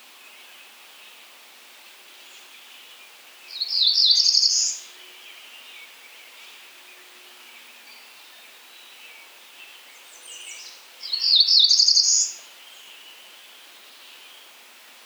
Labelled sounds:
Cerulean Warbler (Setophaga cerulea)
- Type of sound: song